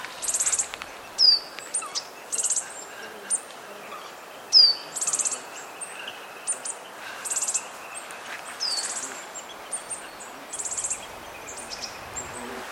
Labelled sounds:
Coal Tit (Periparus ater)
- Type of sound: call
- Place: North Norfolk District (near Holkham), Norfolk, England, United Kingdom
- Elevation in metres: 10
- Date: 2016-03-16 12:00
- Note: Mixed woodland next to path. At least 4 birds interacting about 20 feet up